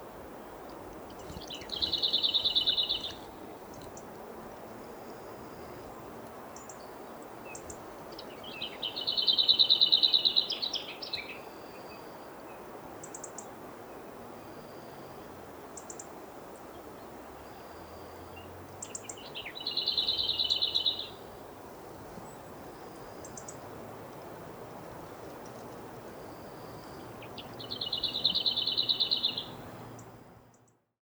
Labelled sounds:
Lesser Whitethroat (Curruca curruca)
- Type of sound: song